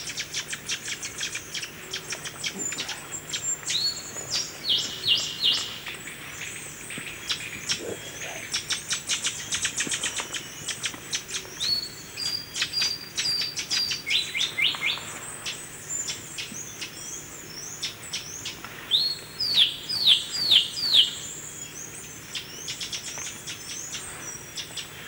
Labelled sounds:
White-rimmed Brushfinch (Atlapetes leucopis)
- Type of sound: song